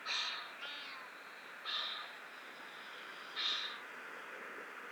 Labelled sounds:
Egyptian Goose (Alopochen aegyptiaca)
- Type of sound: call, flight call
- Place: Gmina Kamieniec Ząbkowicki (near Doboszowice), Ząbkowice Śląskie County, Lower Silesian Voivodeship, Poland
- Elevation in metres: 240
- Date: 2021-12-04 15:00
- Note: few birds, reservoir